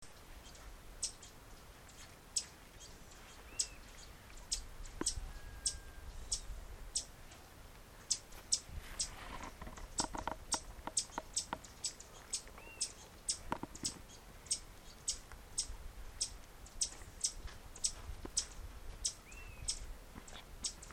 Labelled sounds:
Ovenbird (Seiurus aurocapilla)
- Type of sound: alarm call
- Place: Zamorano University Finca Santa Ines, San Antonio de Oriente, Departamento de Francisco Morazán, Honduras
- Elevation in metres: 750
- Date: 2017-11-21 09:00